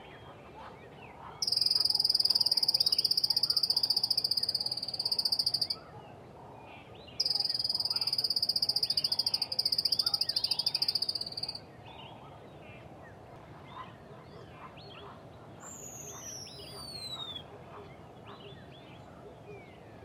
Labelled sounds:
Black Cuckooshrike (Campephaga flava)
- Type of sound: call
- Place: Kirkwood, Western District, Eastern Cape, South Africa
- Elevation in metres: 140
- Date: 2019-05-25 12:00
- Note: Male bird heard calling from a large tree in response to playback. The first two notes are the characteristic trill but the third note is unusual and is a descending long whistle. Recorded on a misty winter's morning